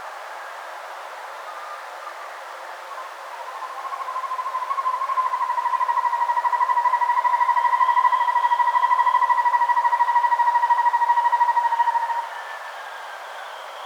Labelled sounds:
Asian Barred Owlet (Glaucidium cuculoides)
- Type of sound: song